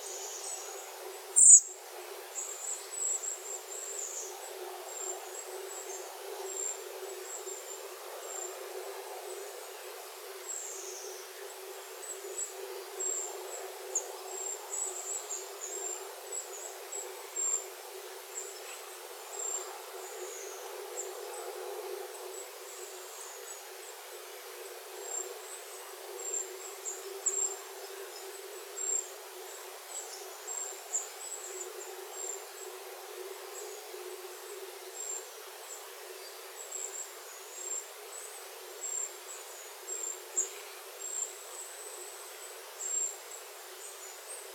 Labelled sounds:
Long-tailed Tit (Aegithalos caudatus)